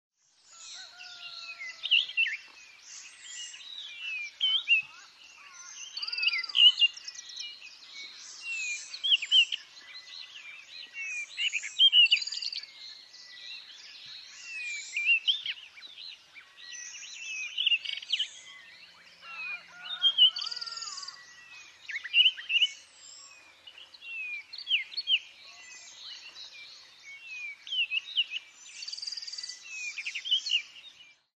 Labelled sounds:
Cape Robin-Chat (Cossypha caffra)
- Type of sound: song
- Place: Ladysmith area, Kwazulu-Natal, South Africa
- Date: 2014-10-27 06:00